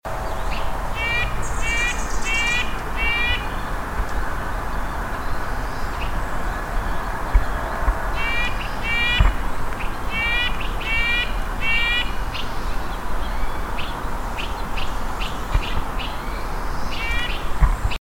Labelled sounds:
Red-breasted Nuthatch (Sitta canadensis)
- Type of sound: call
- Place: Swan Lake, Victoria, Vancouver Island, BC, Canada
- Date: 2012-08-12 08:58